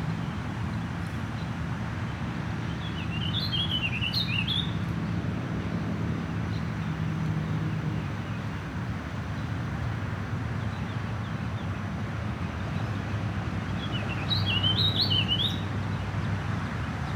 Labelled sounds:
Warbling Vireo (Vireo gilvus)